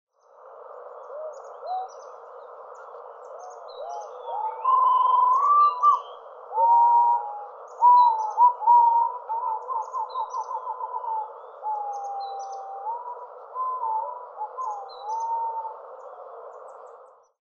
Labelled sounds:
Wedge-tailed Green Pigeon (Treron sphenurus)
- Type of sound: song
- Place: Pangot, Uttarakhand, India
- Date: 2019-04-12 18:00